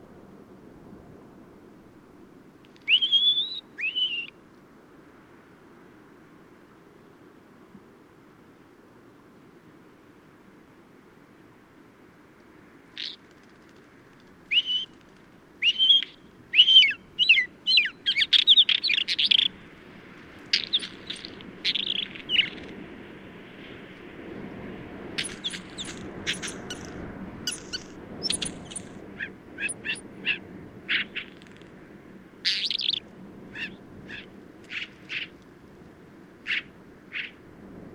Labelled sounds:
Isabelline Wheatear (Oenanthe isabellina)
- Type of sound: song
- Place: Gilazi - Khizi road, Azerbaijan
- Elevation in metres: 200
- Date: 2012-03-21 10:15
- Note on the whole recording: Song flight of male by the nest hole. Female nearby